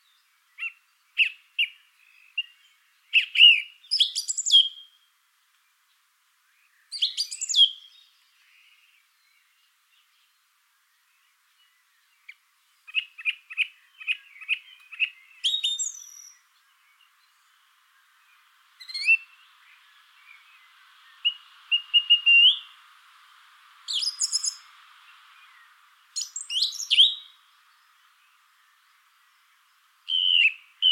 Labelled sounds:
Song Thrush (Turdus philomelos)
- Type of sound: song